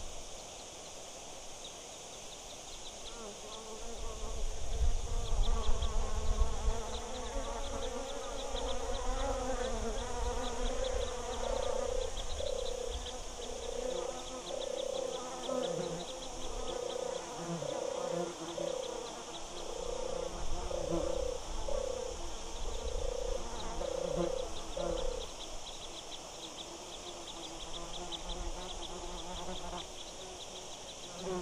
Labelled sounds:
Red Crossbill (Loxia curvirostra)